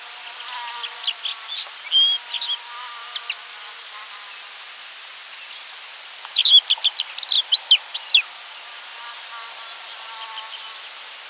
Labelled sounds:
Thekla's Lark (Galerida theklae)
- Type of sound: flight call, imitation, song, imitations
- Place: Tudela (near Ablitas), Navarra, Navarra, Spain
- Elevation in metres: 380
- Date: 2018-07-03 07:00